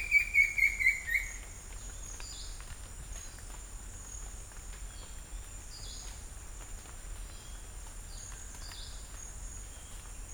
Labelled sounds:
Cocoa Woodcreeper (Xiphorhynchus susurrans)
- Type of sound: song